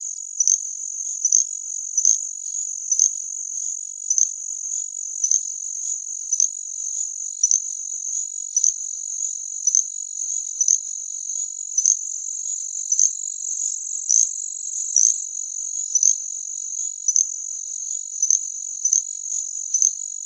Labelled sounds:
Little Grass Frog (Pseudacris ocularis)
- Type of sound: advertisement call
- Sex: male
- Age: adult
- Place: Astor, Lake County, Florida, United States
- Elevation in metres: 10
- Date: 2012-08-15 21:29